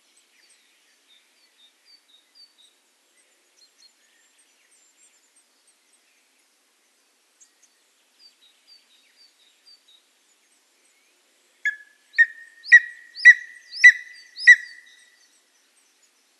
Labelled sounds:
Greater Spotted Eagle (Clanga clanga)
- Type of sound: call